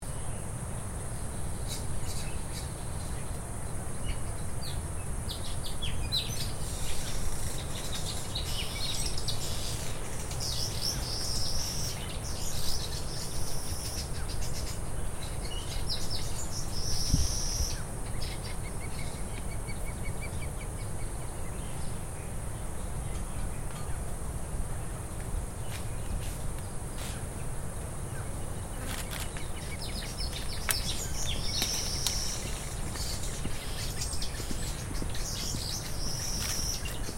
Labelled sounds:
Village Weaver (Ploceus cucullatus)
- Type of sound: song
- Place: Mbam et Djerem National Park, starting point in the bank of the river, Cameroon
- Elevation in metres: 750
- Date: 2019-03-07 11:00
- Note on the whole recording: Male heard and seen on a colony on riparian forest near the bank of Sanaga river. Recording distance was 5 meters